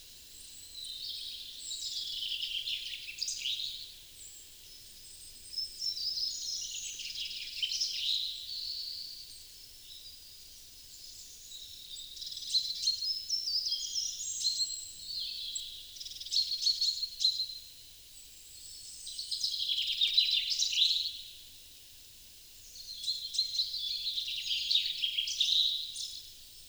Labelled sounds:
Common Chaffinch (Fringilla coelebs)
- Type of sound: song
- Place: Braize, Allier, Auvergne, France
- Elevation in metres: 220
- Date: 2020-02-25 05:30